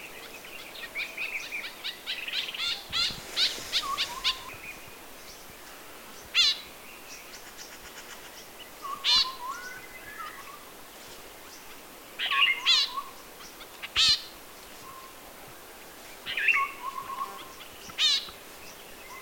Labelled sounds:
Ashy Woodswallow (Artamus fuscus)
- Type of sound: flight call
- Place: Tambon Mae Sun, Amphoe Fang, Chang Wat Chiang Mai, Thailand
- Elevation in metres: 1850
- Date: 2014-03-01 07:15
- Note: 3 birds flying around and in top of tall tree. Along Arunothai Road south of Ban Luang at 1850m